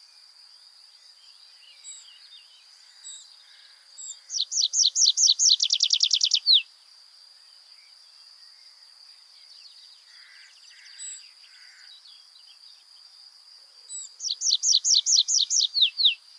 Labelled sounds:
Tree Pipit (Anthus trivialis)